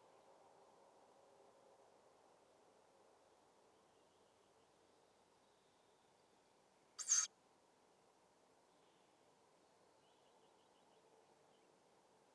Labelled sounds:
Tawny Owl (Strix aluco)
- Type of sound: begging call